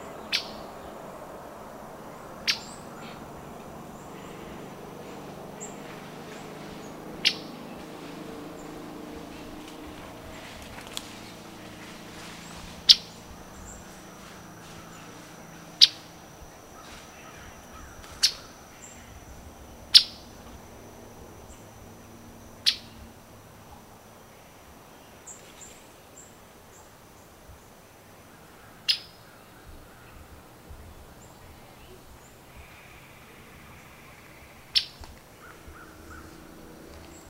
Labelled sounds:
Scarlet Tanager (Piranga olivacea)
- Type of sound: call